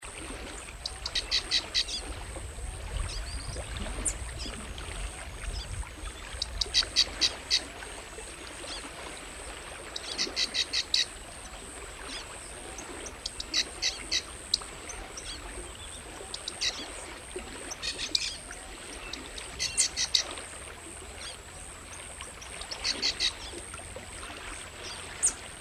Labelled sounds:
Fork-tailed Flycatcher (Tyrannus savana)
- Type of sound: call
- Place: Roraima. Rio Uraricoera. Ferry on RR-319, Brazil
- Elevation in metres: 70
- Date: 2001-07-13 11:45
- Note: wetland beside road - natural calls by one of three birds in bushes on bank